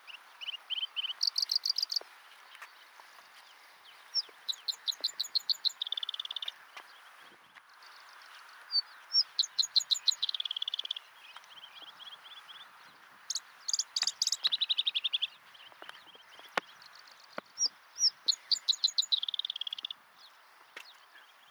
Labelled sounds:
Singing Bush Lark (Mirafra cantillans)
- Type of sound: song